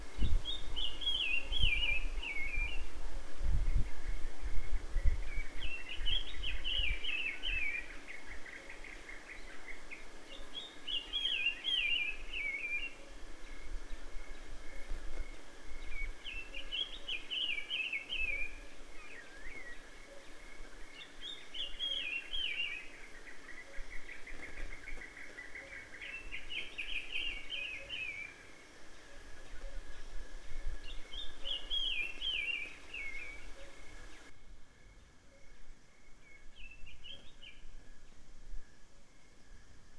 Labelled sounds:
Honeyguide Greenbul (Baeopogon indicator)
- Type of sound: song
- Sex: male
- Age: adult
- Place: Mont Mbam Mikon, Cameroon
- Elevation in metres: 950
- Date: 2023-09-03 13:30
- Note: No filtering, only increased volume. Bird inside liana tangle. Edge of forest, freshly cut road. Teased the bird out using playback to get positive ID on sight. Recording done after playback (before there was too much wind for good recording) but song was still similar. Sunny day